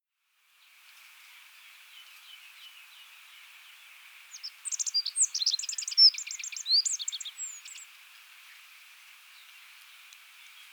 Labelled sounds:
Rock Bunting (Emberiza cia)
- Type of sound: song
- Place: Rheingau-Taunus-Kreis (near Rüdesheim am Rhein), Darmstadt, Hessen, Germany
- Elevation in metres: 280
- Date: 2022-05-15 11:00